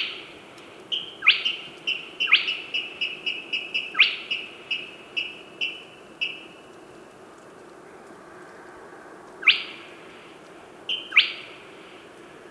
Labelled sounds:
Spotted Crake (Porzana porzana)
- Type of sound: song